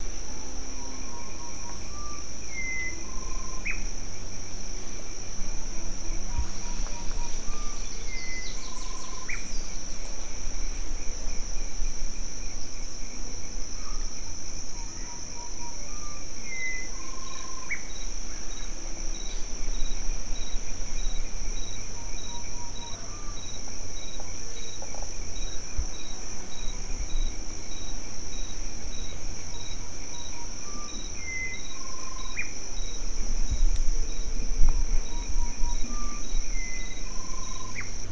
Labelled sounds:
Niceforo's Wren (Thryophilus nicefori)
- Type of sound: song
- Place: DMI Bosque seco del chicamocha, Soatá, Boyacá, Colombia
- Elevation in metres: 1800
- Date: 2019-05-04 17:00